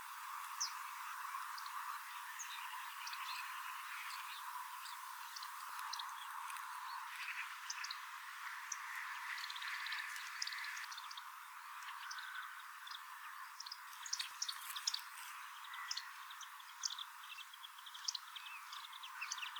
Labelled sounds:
Yellowhammer (Emberiza citrinella)
- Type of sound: call, flight call
- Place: Anzegem, West-Vlaanderen, Vlaams Gewest, Belgium
- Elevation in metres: 20
- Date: 2014-02-08 09:30